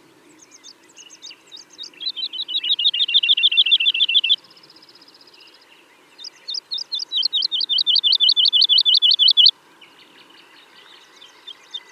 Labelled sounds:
Woodlark (Lullula arborea)
- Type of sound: song